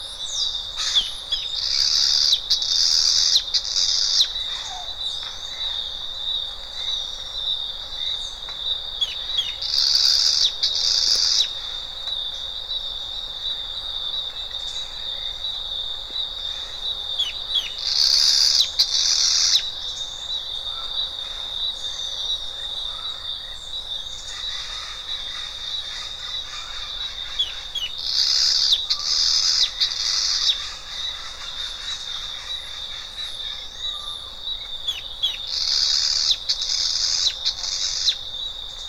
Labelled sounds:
Klages's Antbird (Drymophila klagesi)
- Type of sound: song
- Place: Turgua area, Aragua, Venezuela
- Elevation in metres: 800
- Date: 1997-07-19 07:30
- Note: ID certainty 100%. (Archiv. tape 61 side A track 39 seq. A)